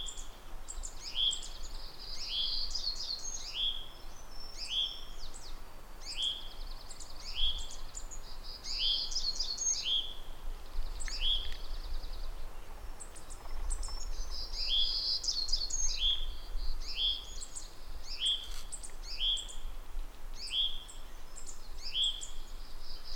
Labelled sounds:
Townsend's Warbler (Setophaga townsendi)
- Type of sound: Recorded on a Marantz PMD661 recorder using a Sennheiser ME66 microphone. playback-used:no